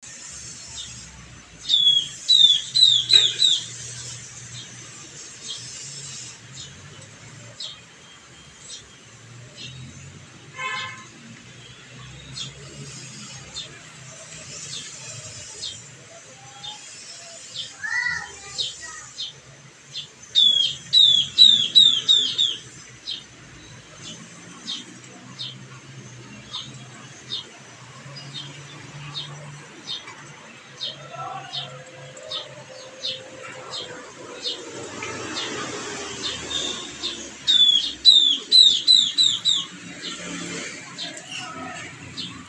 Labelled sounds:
Southern Beardless Tyrannulet (Camptostoma obsoletum)
- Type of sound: call
- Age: adult
- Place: Los Esteros (near Manta), Manta, Manabí, Ecuador
- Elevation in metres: 20
- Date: 2021-10-31 15:08